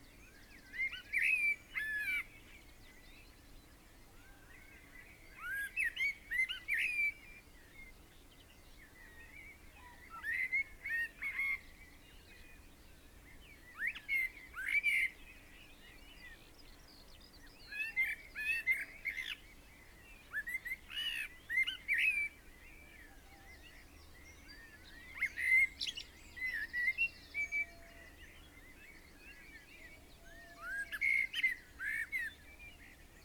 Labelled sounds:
Common Blackbird (Turdus merula)